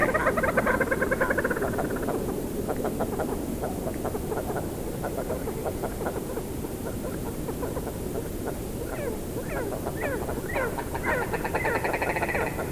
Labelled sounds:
Willow Ptarmigan (Lagopus lagopus)
- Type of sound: call, song
- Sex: female, male
- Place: Väster-Stormyran, Lycksele, Västerbottens, Sweden
- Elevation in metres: 460
- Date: 2019-04-02 05:05
- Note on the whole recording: Clearly Lagopus lagopus cocks are heard throughout, like at 02:43.1 and 02:22.4. My question here is what the other calls are. There are two distinctly different call types, type 1 heard at 00:14.8, 00:43, 01:00.4 and 00:08.5, type 2 at 00:02, 00:45 and 01:27.4. Are they both Lagopus lagopus hens?